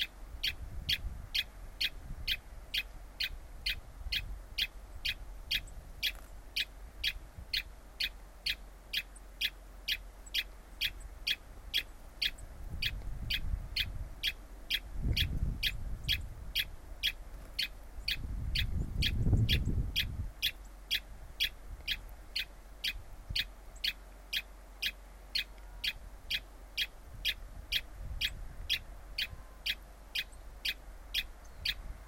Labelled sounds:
Jalca Tapaculo (Scytalopus frankeae)
- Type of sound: song